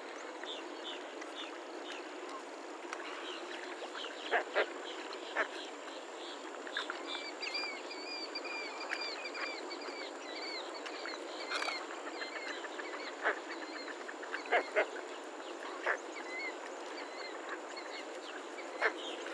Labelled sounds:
Roseate Spoonbill (Platalea ajaja)
- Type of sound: call